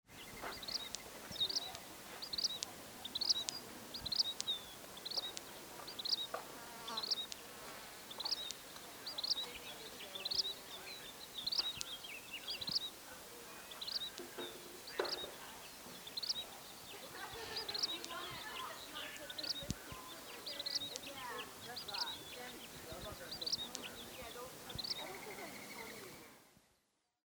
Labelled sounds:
Scarlet Flycatcher (Pyrocephalus rubinus)
- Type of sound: flight song
- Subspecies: flammeus
- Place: Catalina State Park, Pima Co., Arizona, United States
- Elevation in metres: 800
- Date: 2010-04-17 17:59
- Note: The bird sings while fluttering to a height of 60-70 ft. before plummeting back to a perch in the mesquites. Bill-snapping incorporated between song phrases